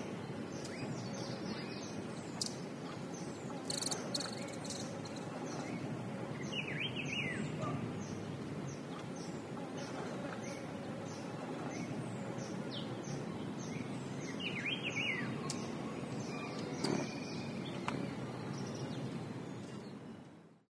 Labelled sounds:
Rufous-browed Peppershrike (Cyclarhis gujanensis)
- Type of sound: song